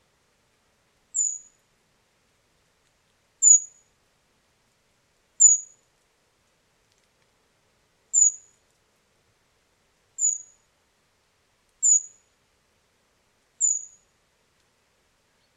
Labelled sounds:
Eurasian Treecreeper (Certhia familiaris)
- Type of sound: call